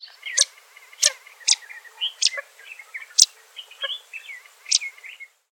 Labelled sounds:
African Pipit (Anthus cinnamomeus)
- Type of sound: call
- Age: adult
- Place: City of Matlosana (near Klerksdorp), Southern DC, North West, South Africa
- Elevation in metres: 1400
- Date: 2021-05-21 16:00
- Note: Walking on ground, foraging and calling